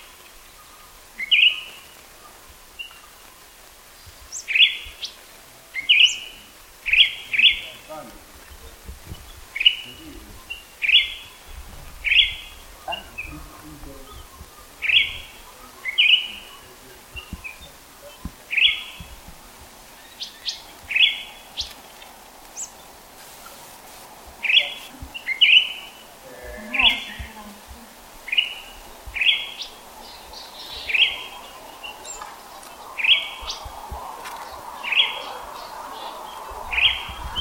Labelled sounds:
Blue-winged Leafbird (Chloropsis moluccensis)
- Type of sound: call